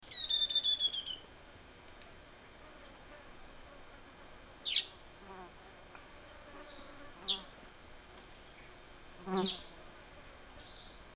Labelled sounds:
Scaly-crowned Babbler (Malacopteron cinereum)
- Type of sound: call
- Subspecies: indochinense
- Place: Sangkrous Preychheu Community Forest, Cambodia
- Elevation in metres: 60
- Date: 2010-11-13 09:30